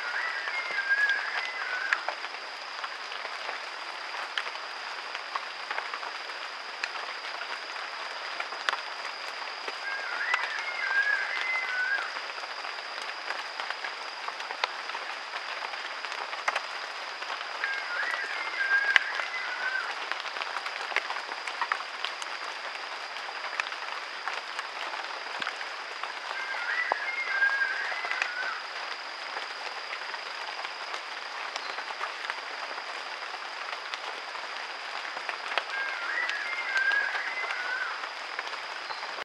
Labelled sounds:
Arfak Catbird (Ailuroedus arfakianus)
- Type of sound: song